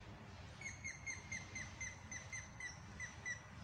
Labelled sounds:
Grey-headed Woodpecker (Picus canus)
- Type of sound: call
- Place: Wood Park (near Osijek), Općina Osijek, Osječko-baranjska županija, Croatia
- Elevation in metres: 90
- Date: 2020-11-02 09:30